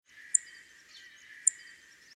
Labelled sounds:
Song Thrush (Turdus philomelos)
- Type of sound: call
- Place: Zeebrugge Achterhaven West-Vlaanderen, Belgium
- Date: 2007-09-30 07:50